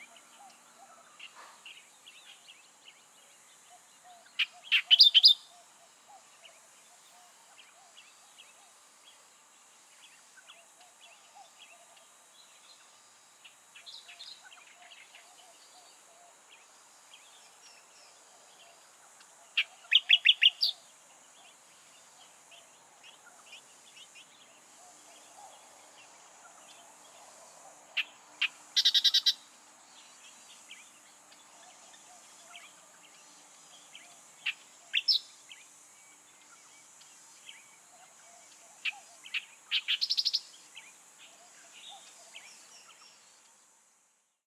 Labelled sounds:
Australian Reed Warbler (Acrocephalus australis)